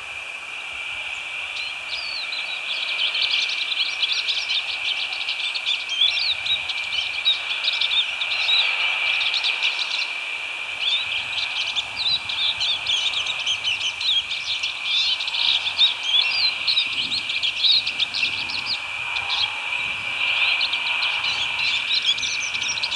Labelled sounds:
Eurasian Siskin (Spinus spinus)